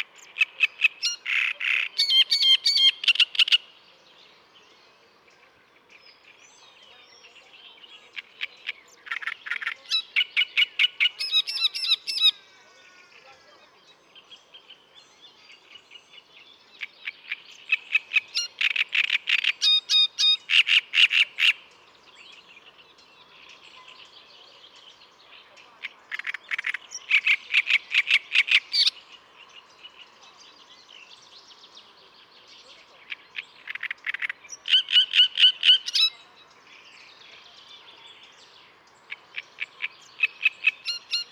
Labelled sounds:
Great Reed Warbler (Acrocephalus arundinaceus)
- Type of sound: song